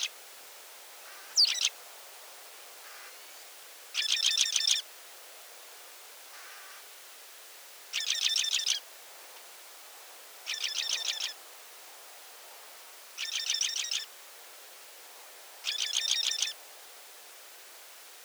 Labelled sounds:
Somali Fiscal (Lanius somalicus)
- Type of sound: song